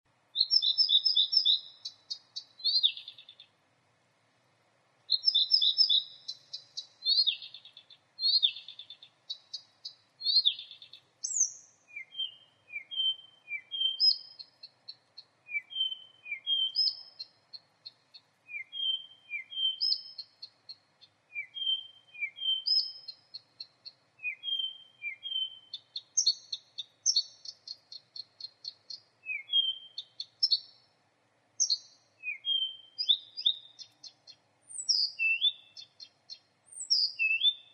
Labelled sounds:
Blyth's Reed Warbler (Acrocephalus dumetorum)
- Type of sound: song
- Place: Fyrishov badet, Uppsala, Sweden
- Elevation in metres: 50
- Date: 2011-06-20 00:00
- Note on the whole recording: One out of three birds present singing along the Fyris river in the northern part of Uppsala